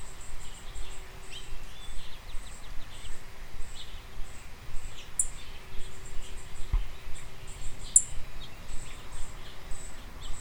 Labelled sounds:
Chipping Sparrow (Spizella passerina)
- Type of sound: call